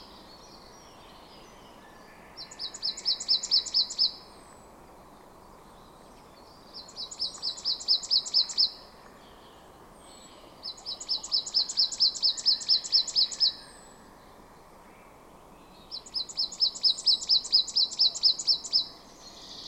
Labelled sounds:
Coal Tit (Periparus ater)
- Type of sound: song